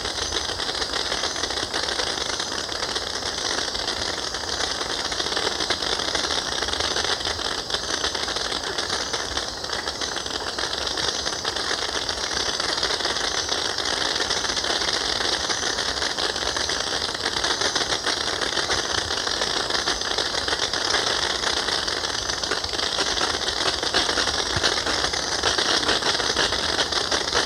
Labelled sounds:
Oilbird (Steatornis caripensis)
- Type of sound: calls